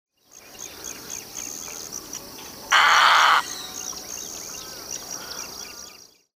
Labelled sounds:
Snowy Egret (Egretta thula)
- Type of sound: flight call
- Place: River Lakes Conservation Area near Viera, Brevard Co, Florida, United States
- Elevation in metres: 0
- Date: 2016-12-05 07:44